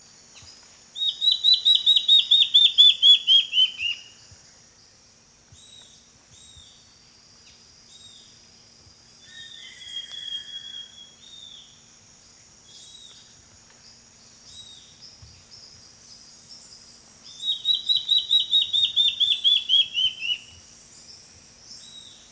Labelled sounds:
Black-faced Antbird (Myrmoborus myotherinus)
- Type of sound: song
- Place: Carajás, Salobo area, Pará, Brazil
- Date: 2005-01-19 08:30
- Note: ID certainty 100%. (Archiv. tape 355 side B track 43 seq. A)